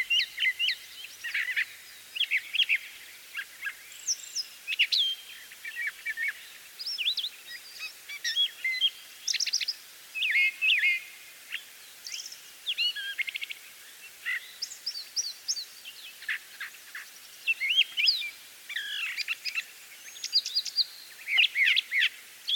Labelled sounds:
Brown Thrasher (Toxostoma rufum)
- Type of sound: song